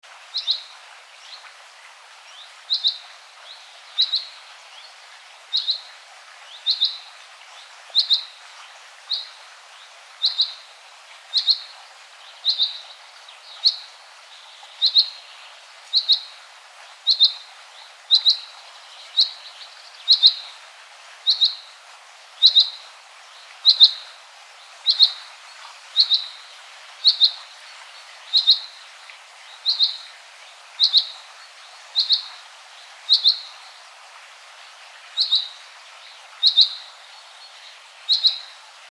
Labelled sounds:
Common Chaffinch (Fringilla coelebs)
- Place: Augsburg - Siebentischwald, Germany
- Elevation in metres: 497
- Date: 2012-04-23
- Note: in a mixed forest by a creek